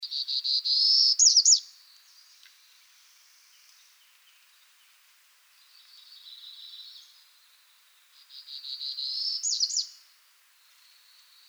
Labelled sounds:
Townsend's Warbler (Setophaga townsendi)
- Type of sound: song
- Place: Banff National Park, Division No. 15, Alberta, Canada
- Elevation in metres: 1400
- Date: 2014-06-10 05:21
- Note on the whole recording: Johnston Canyon; ID presumed; from canopy of tall conifers; species present in the area; Individual No 1 recorded today